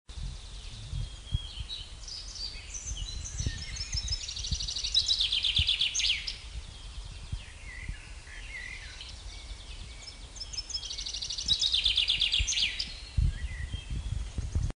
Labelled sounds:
Common Chaffinch (Fringilla coelebs)
- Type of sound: song
- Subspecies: solomkoi
- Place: Stary Krym, Crimea, Ukraine
- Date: 2010-05-05 18:54